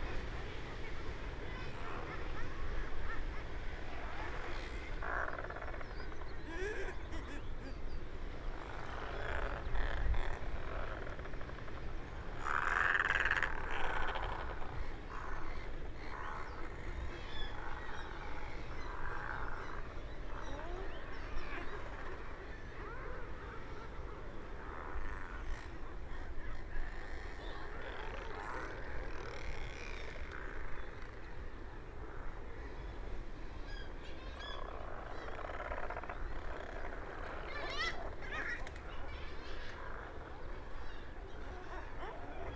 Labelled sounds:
Razorbill (Alca torda)
- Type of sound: call